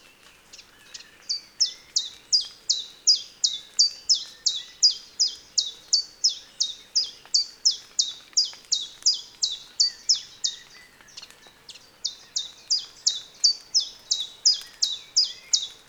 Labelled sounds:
Common Chiffchaff (Phylloscopus collybita)
- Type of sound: call, song
- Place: Burrington Ham, Mendip Hills, North Somerset, England, United Kingdom
- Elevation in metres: 170
- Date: 2020-06-14 06:23
- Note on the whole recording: A singing Chiffchaff in a small wood. Note the brief "tret" calls given between the long verses. These are sometimes called "interstrophic" calls. Recorded after rain with an Olympus LS-12 and Sennheiser ME66 handheld. Moderately edited below 1600 Hz to remove some road sounds and some raindrops which fell close to the mic